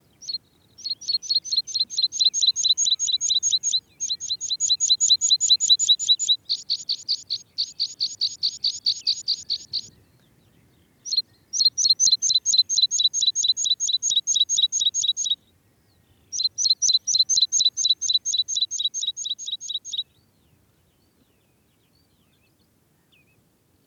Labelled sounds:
Meadow Pipit (Anthus pratensis)
- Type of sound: song
- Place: near Allenheads, Northumberland, England, United Kingdom
- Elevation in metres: 460
- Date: 1990-05-20 08:00